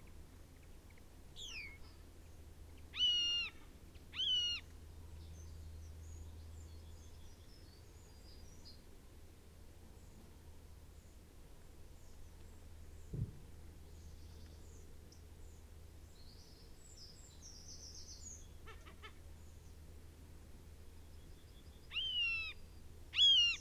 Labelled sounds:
Common Buzzard (Buteo buteo)
- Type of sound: call